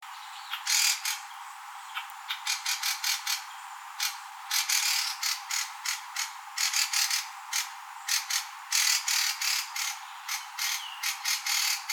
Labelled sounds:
Fieldfare (Turdus pilaris)
- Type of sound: alarm call
- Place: Cheboksary, gorod Cheboksary, Республика Чувашская - Чувашия, Russian Federation
- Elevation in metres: 190
- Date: 2014-06-25 13:30